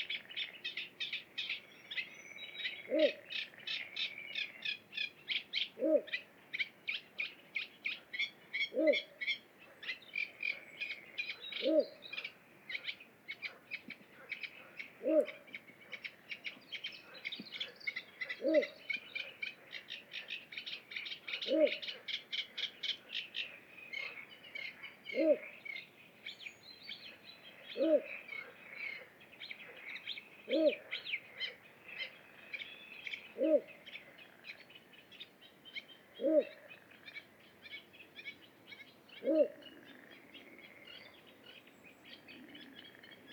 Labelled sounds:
Little Bittern (Ixobrychus minutus)
- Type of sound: song